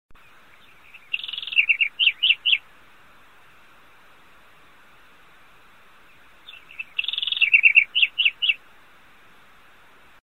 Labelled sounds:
House Wren (Troglodytes aedon)
- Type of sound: song
- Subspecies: musculus
- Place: Alto da Boa Vista - Serra do Cipó, Minas Gerais State, Brazil
- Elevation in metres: 1200
- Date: 2007-09-23 08:52